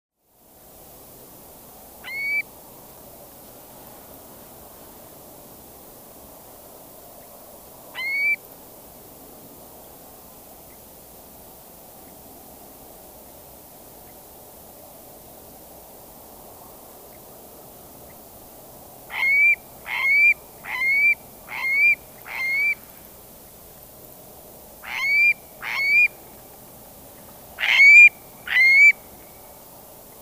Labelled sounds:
Long-billed Curlew (Numenius americanus)
- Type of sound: flight call
- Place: road 315, Balmorhea, Reeves County, Texas, United States
- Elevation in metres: 950
- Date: 2018-02-17 05:34